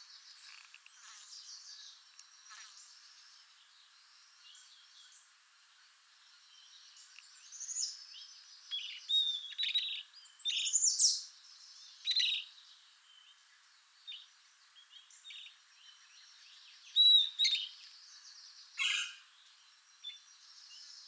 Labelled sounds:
Northern Beardless Tyrannulet (Camptostoma imberbe)